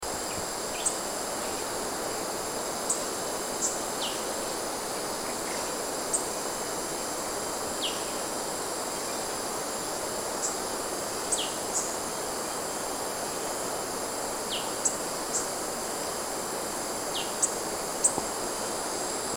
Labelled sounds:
Orange-bellied Flowerpecker (Dicaeum trigonostigma)
- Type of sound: call
- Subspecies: trigonostigma
- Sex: male
- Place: Perak; Bukit Kinta, Sungai Pacat, Malaysia
- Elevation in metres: 150
- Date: 2009-11-23 16:05
- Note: degraded forest. same male as on XC96563 - giving the higher pitched calls on this track